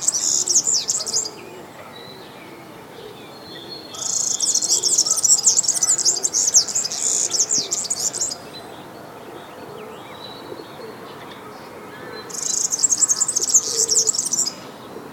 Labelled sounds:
European Serin (Serinus serinus)
- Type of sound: song